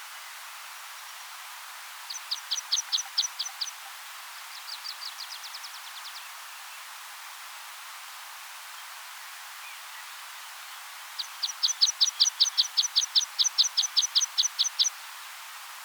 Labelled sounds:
Meadow Pipit (Anthus pratensis)
- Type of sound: song